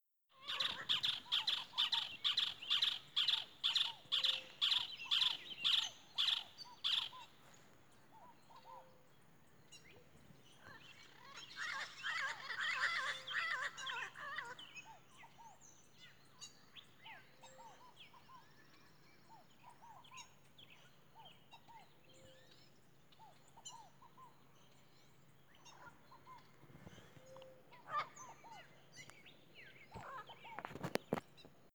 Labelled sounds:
White-bearded Flycatcher (Phelpsia inornata)
- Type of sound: call
- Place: Caño Orosi, Finca Candalayes, Vereda Candalayes, Trinidad, Casanare, Colombia
- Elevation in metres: 150
- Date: 2017-03-22 09:30